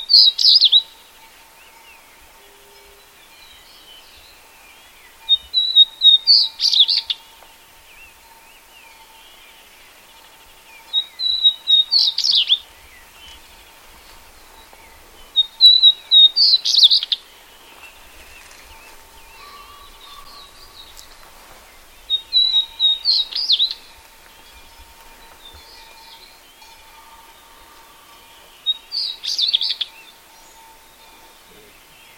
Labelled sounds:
White-bellied Redstart (Luscinia phaenicuroides)
- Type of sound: song